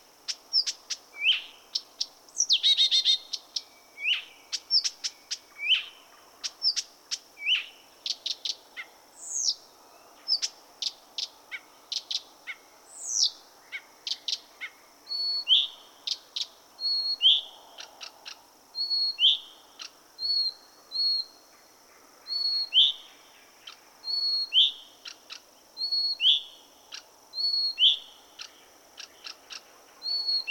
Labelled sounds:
Blyth's Reed Warbler (Acrocephalus dumetorum)